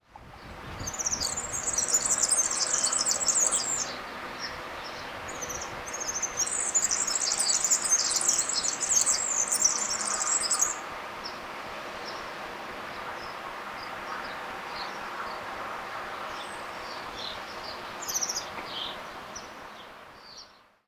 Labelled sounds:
European Serin (Serinus serinus)
- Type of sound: song
- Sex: male
- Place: Rivoltella, Desenzano del Garda, Lombardia, Italy
- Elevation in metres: 80
- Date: 2017-06-29 11:02